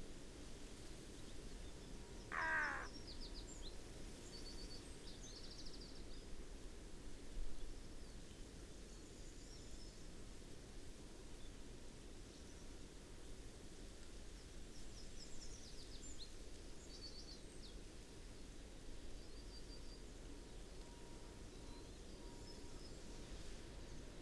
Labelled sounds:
Carrion Crow (Corvus corone)
- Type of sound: call